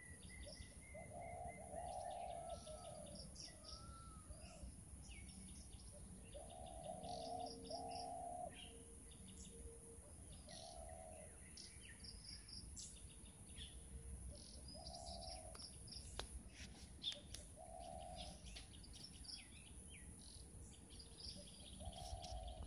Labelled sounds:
Taiga Flycatcher (Ficedula albicilla)
- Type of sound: call